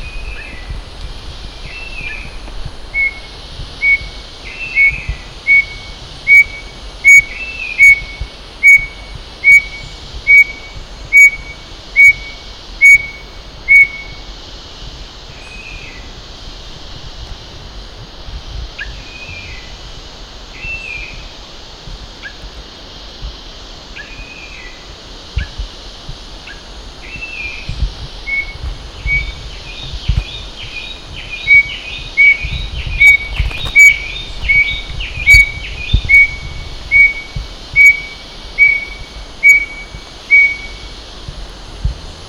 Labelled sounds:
Stripe-breasted Wren (Cantorchilus thoracicus)
- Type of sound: song